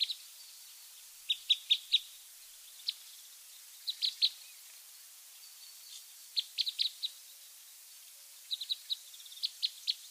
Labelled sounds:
Red Crossbill (Loxia curvirostra)